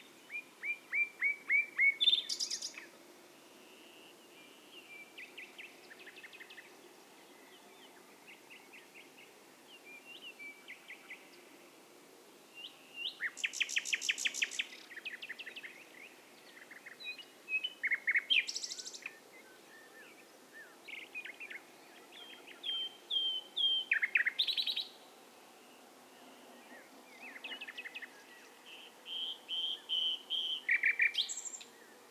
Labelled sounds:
Common Nightingale (Luscinia megarhynchos)
- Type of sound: song